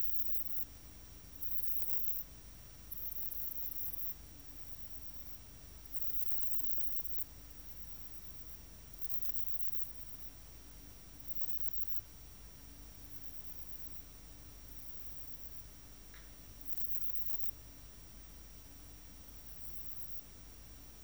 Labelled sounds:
Pygmy Saddle Bush-cricket (Ephippiger ruffoi)
- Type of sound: calling song
- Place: L'Aqulia, Gran Sasso: Campo Imperatore, Rif. Fonte Vetica, Italy
- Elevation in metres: 1650
- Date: 1996-09-10